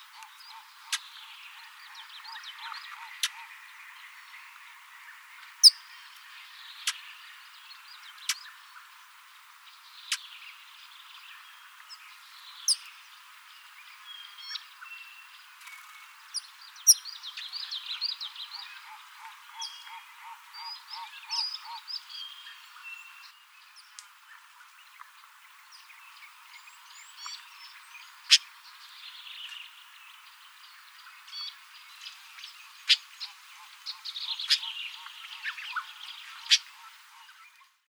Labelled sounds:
Red-headed Weaver (Anaplectes rubriceps)
- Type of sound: call